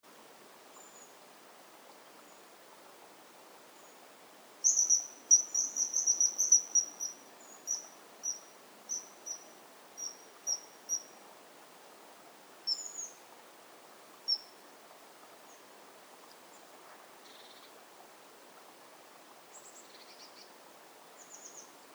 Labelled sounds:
Common Kingfisher (Alcedo atthis)
- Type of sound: flight call
- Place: Bobingen / Schwettinger -in Bayern, Germany
- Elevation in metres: 516
- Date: 2018-11-09